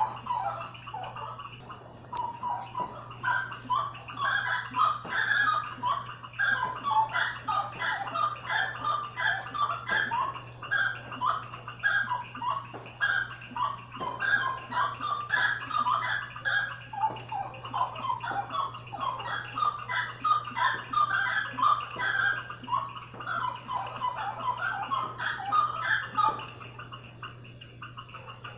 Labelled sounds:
Grey-cowled Wood Rail (Aramides cajaneus)
- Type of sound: song